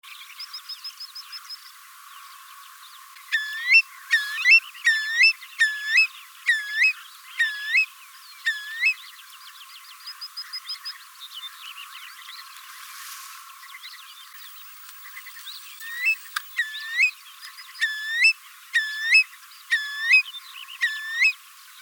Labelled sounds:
Eurasian Curlew (Numenius arquata)
- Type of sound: call
- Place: Yrgyz District, Aktobe, Kazakhstan
- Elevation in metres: 120
- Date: 2014-05-17 06:00